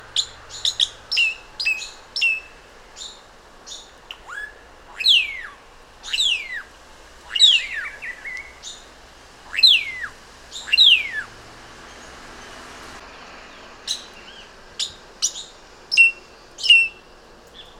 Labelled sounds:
Melodious Blackbird (Dives dives)
- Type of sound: call, song
- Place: Bahia Principe Tulum, Quintana Roo, Mexico
- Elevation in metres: 10
- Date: 2019-05-02 12:30